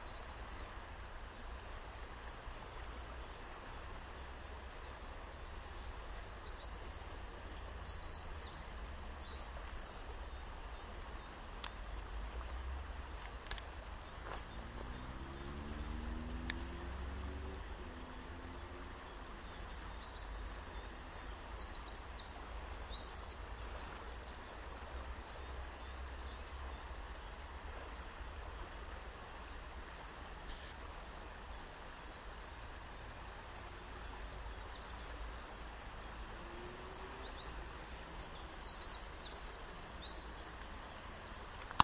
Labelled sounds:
Eurasian Wren (Troglodytes troglodytes)
- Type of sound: song